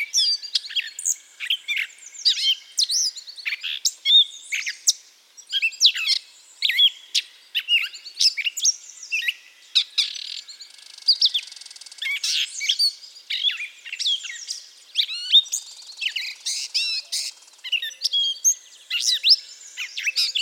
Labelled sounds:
Grey Catbird (Dumetella carolinensis)
- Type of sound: song